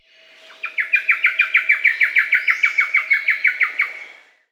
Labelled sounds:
Lewin's Honeyeater (Meliphaga lewinii)
- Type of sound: call
- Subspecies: lewinii
- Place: Royal National Park, New South Wales, Australia
- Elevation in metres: 100
- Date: 2011-12-22 07:00
- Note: slower call